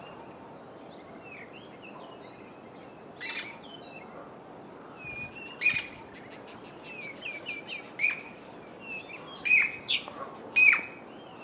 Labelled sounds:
Jacobin Cuckoo (Clamator jacobinus)
- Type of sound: call
- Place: Makana Local Municipality (near Grahamstown), Western District, Eastern Cape, South Africa
- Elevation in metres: 600
- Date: 2019-11-14 06:30